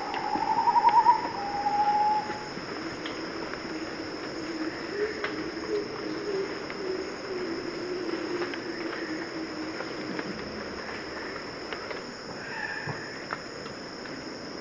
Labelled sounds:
Papuan Pitta (Erythropitta macklotii)
- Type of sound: Song